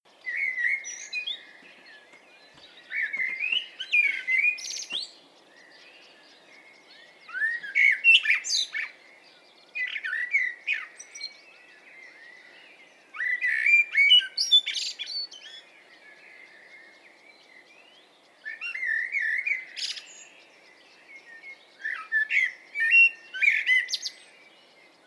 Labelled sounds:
Common Blackbird (Turdus merula)
- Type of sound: song
- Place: Gedser, Danmarksgade, Denmark
- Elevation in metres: 8
- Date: 2017-05-09 04:52
- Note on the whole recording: Filtering option 'high pass' used in Audacity